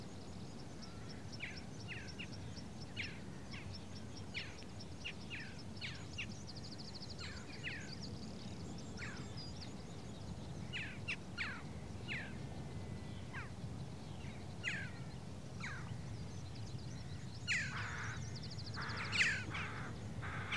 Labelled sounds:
Western Jackdaw (Coloeus monedula)
- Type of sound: flight call
- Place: Ballyvoge, Cork, County Cork, Ireland
- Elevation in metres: 50
- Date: 2022-06-22 07:00